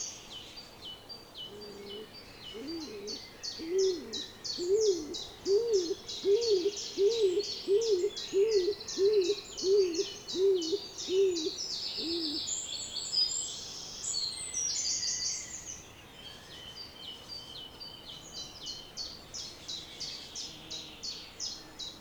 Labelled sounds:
Stock Dove (Columba oenas)
- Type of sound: song
- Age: adult
- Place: Ramscombe Bottom, Chilcombe, Bath and North East Somerset, England, United Kingdom
- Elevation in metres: 110
- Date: 2020-04-26 08:55
- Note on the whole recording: Stock doves do not sing very often. This one sings verses at: 0:00 and 2:07 It then moves to another further away tree and sings again at: 8:24 9:22 10:26 11:08 11:54 There are also wood pigeons singing which have quite a different rhythm. This is best heard at 5:38. Eq adjusted below 200 Hz to remove some low rumble including handling noise. Recorded in a small but steep wood mainly with Ash and Field Maple but large oaks were also present